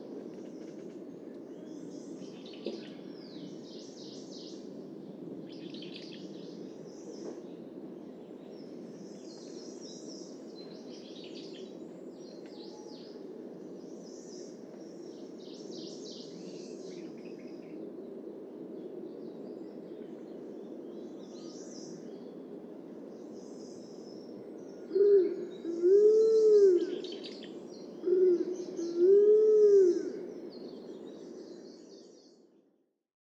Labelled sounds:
Japanese Wood Pigeon (Columba janthina)
- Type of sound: song